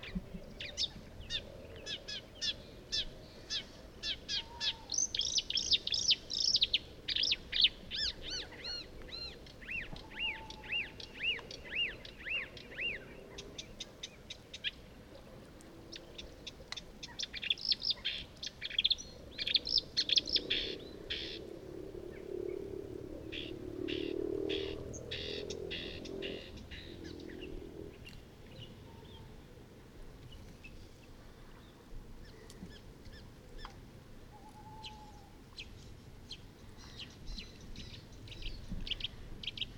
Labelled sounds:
Marsh Warbler (Acrocephalus palustris)
- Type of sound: song